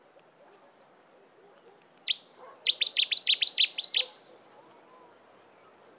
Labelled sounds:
Cetti's Warbler (Cettia cetti)
- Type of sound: song
- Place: Pomorie, Bulgaria
- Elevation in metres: 0
- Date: 2022-05-12 19:42